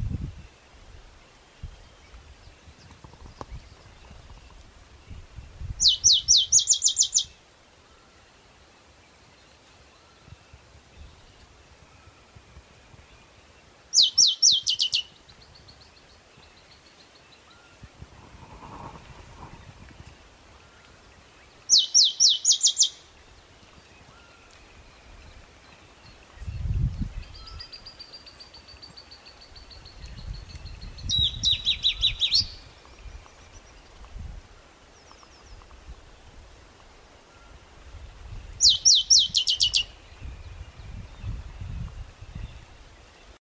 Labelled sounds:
Yellow-breasted Brushfinch (Atlapetes latinuchus)
- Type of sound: song